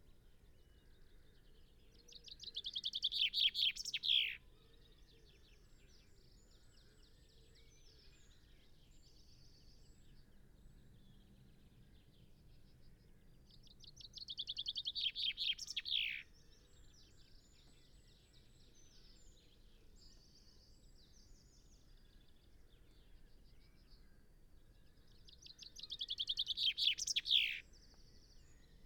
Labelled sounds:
Common Chaffinch (Fringilla coelebs)